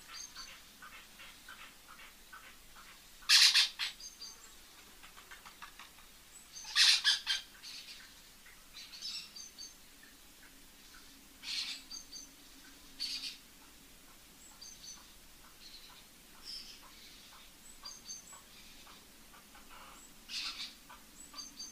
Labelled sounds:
Lesser Kestrel (Falco naumanni)